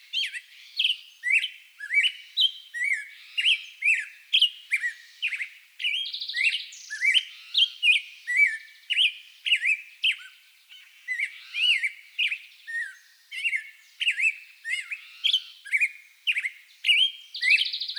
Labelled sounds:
Black-headed Grosbeak (Pheucticus melanocephalus)
- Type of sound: dawn song